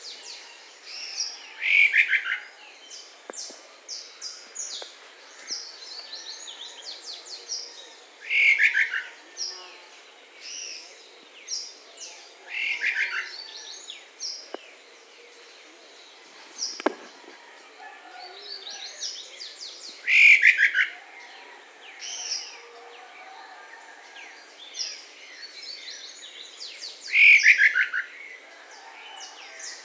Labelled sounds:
Pale-breasted Thrush (Turdus leucomelas)
- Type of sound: call
- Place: Mana Dulce, Cundinamarca, Colombia
- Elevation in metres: 380
- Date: 2020-04-02 14:00